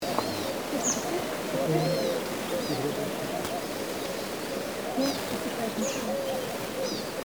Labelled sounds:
Citrine Wagtail (Motacilla citreola)
- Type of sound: call
- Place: Mudayy, Dhofar Governorate, Oman
- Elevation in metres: 550
- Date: 2018-11-18 08:00